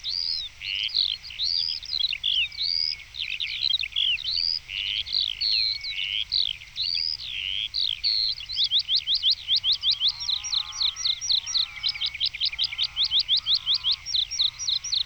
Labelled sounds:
Eurasian Skylark (Alauda arvensis)
- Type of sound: song